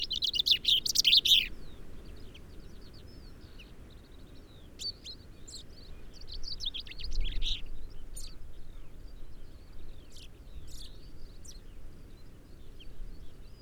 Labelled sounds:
Common Chaffinch (Fringilla coelebs)
- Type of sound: call, song, subsong
- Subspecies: coelebs
- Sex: male
- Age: adult
- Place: Ryedale District, (near Helperthorpe), North Yorkshire, England, United Kingdom
- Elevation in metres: 80
- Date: 2021-02-20 07:48
- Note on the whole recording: Chaffinch song ... dpa 4060s in parabolic on tripod to MixPre3 ... not edited ... background noise